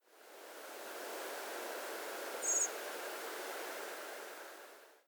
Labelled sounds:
Common Blackbird (Turdus merula)
- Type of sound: flight call
- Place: Tychy Hetmańska (near Tychy), Tychy, śląskie, Poland
- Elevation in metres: 260
- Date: 2019-10-17 00:31